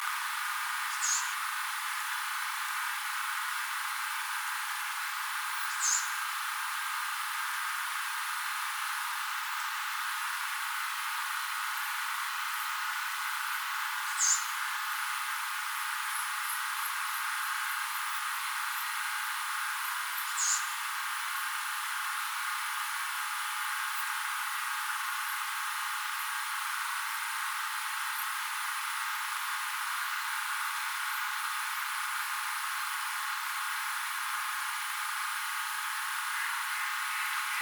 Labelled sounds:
Tawny Owl (Strix aluco)
- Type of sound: begging call, call
- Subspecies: sylvatica
- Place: Oymapinar Reservoir, Manavgat, Antalya Province, Turkey
- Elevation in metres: 240
- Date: 2014-06-18 21:20